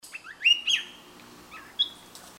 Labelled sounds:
Rufous Limestone Babbler (Gypsophila calcicola)
- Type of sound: song
- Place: Wat Phra Phutthabat Noi, Saraburi, Thailand
- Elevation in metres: 100
- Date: 2012-12-11 12:00
- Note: A pair on the limestone outcrop, not too far up the big stairway. I was a little too late pressing record, so this may be just part of the song